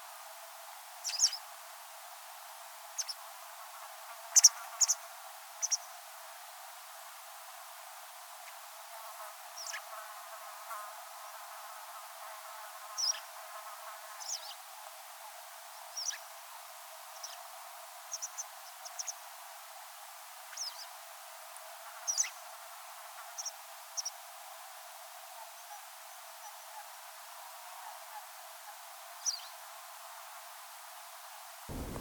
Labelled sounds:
White Wagtail (Motacilla alba)
- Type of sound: call